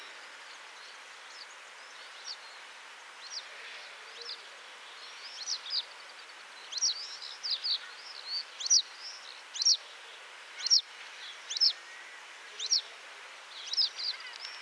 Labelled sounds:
Western Yellow Wagtail (Motacilla flava)
- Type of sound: flight call
- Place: Plaça Vila VNG - Catalunya, Spain
- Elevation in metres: 20
- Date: 2022-04-15 08:43